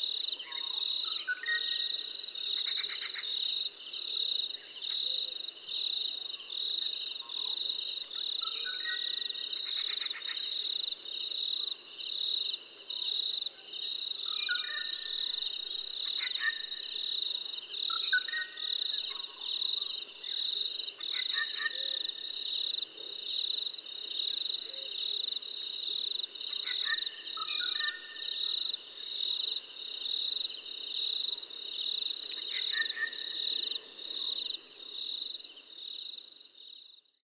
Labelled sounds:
Rufous Treepie (Dendrocitta vagabunda)